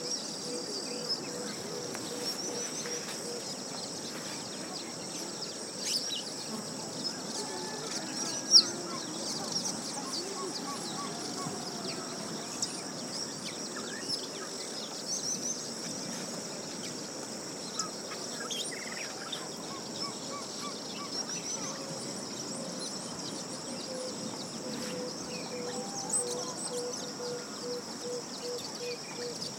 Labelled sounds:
Lesser Swamp Warbler (Acrocephalus gracilirostris)
- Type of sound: song